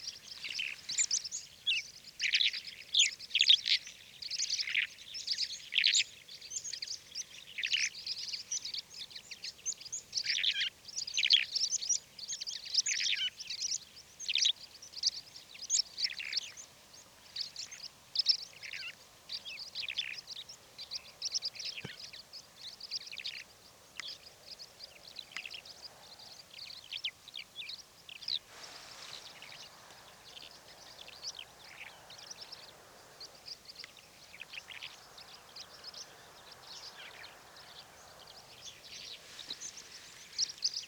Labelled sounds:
Calandra Lark (Melanocorypha calandra)
- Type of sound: call, flight call
- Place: Mas Chauvet / ISTRES, France
- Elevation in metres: 30
- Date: 2021-11-21 10:00